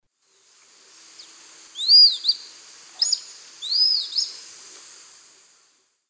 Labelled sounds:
Double-toothed Kite (Harpagus bidentatus)
- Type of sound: call
- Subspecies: bidentatus
- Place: Sucumbíos: 'Sacha Lodge', n bank Río Napo, Ecuador
- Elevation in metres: 220